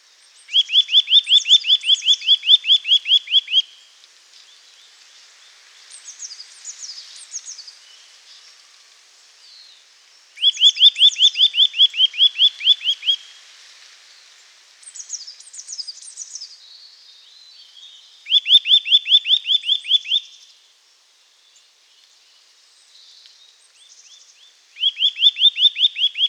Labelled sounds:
Eurasian Nuthatch (Sitta europaea)